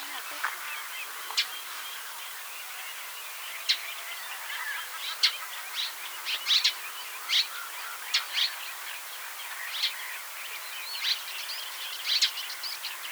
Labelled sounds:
Red-rumped Swallow (Cecropis daurica)